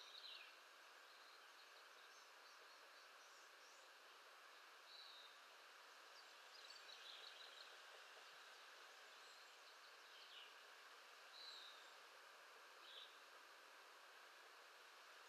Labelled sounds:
Eared Quetzal (Euptilotis neoxenus)